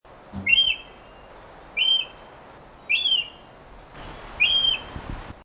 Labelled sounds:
Siberian Crane (Leucogeranus leucogeranus)
- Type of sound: call
- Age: juvenile
- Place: Brykin Bor, Spasskiy rayon, Ryazanskaya oblast', Russian Federation
- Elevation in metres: 150
- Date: 2014-06-15 09:00